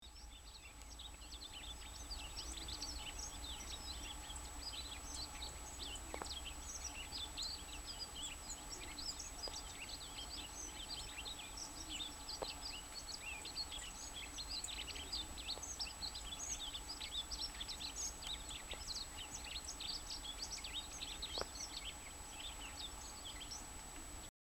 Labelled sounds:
Yellow-throated Bunting (Emberiza elegans)
- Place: Dalian, China
- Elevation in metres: 40